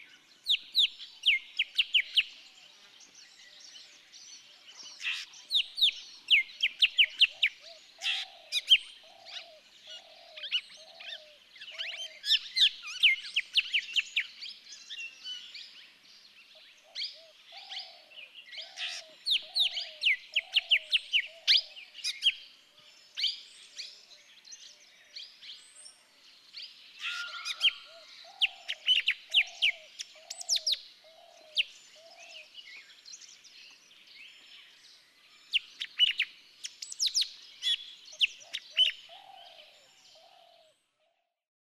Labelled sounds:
Golden-fronted Leafbird (Chloropsis aurifrons)